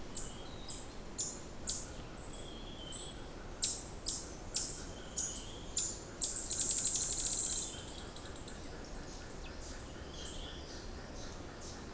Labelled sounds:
Common Bush Tanager (Chlorospingus flavopectus)
- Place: Cosanga, Quijos, Napo, Ecuador
- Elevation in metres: 2100
- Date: 2023-02-19 17:40
- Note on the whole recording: Not modified. Near San Isidro Lodge, forest edge, along the road. Same birds as on XC857909